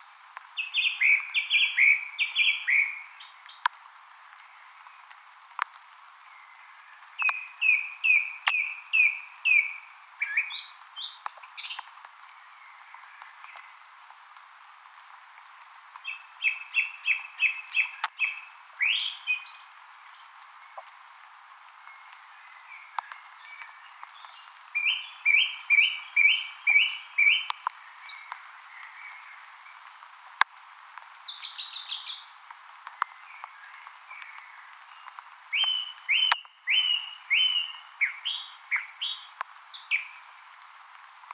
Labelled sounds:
Song Thrush (Turdus philomelos)
- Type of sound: song